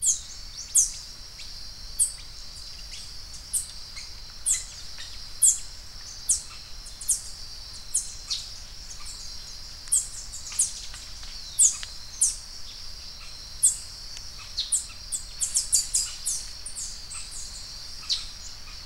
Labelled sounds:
Green-headed Tanager (Tangara seledon)
- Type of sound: call
- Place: Ubatuba - Folha Seca road, Sao Paulo, Brazil
- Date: 2004-07-23 10:30
- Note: ID certainty 100%. (Archiv. tape 323 side A track 34 seq. A)